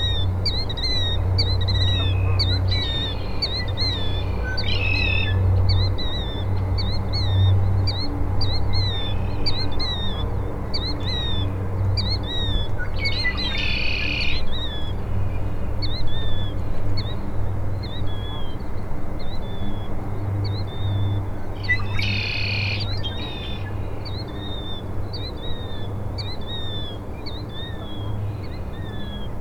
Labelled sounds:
Killdeer (Charadrius vociferus)